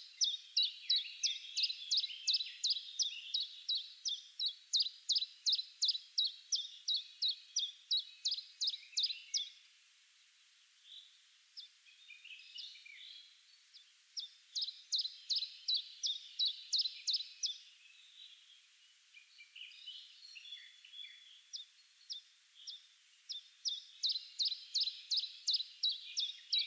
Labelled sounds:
Common Chiffchaff (Phylloscopus collybita)
- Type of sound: song